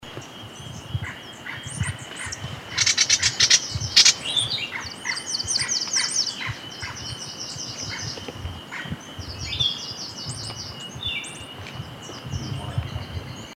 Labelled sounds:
Sepia-brown Wren (Cinnycerthia olivascens)
- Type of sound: call
- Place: Napo: Cord. de los Guacamayos (1700-1800 m), Ecuador
- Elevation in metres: 1840
- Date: 2002-08-02 09:15